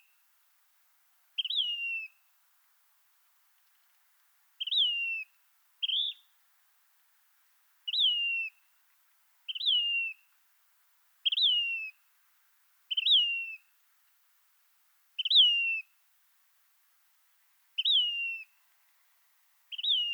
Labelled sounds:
Say's Phoebe (Sayornis saya)
- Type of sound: song